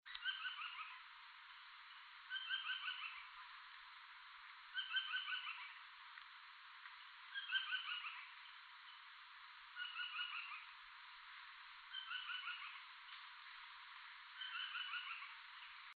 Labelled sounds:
Buff-throated Foliage-gleaner (Automolus ochrolaemus)
- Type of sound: song
- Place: Ecological Station Caracaraí, Caracaraí, Roraima, Brazil
- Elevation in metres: 50
- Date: 2018-05-20 10:30